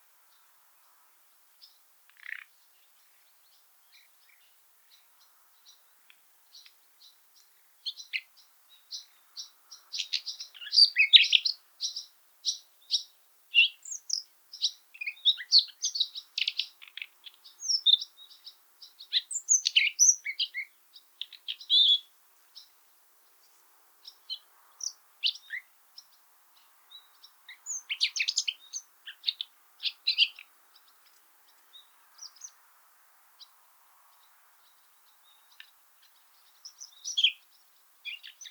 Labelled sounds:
Common Nightingale (Luscinia megarhynchos)
- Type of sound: song
- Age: juvenile
- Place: Alt Empordà (near Castelló d'Empúries), Girona, Catalunya, Spain
- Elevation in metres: 0
- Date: 2019-08-15 09:27
- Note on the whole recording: different bird on same day, same location but few hundred metres further